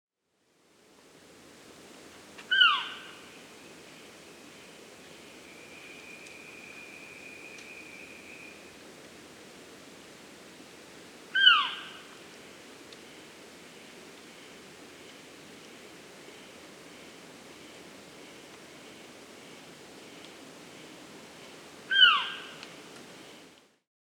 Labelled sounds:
Australian Owlet-nightjar (Aegotheles cristatus)
- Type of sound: call
- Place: Lune River, Huon Valley Council, Tasmania, Australia
- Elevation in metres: 50
- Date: 2020-11-19 04:30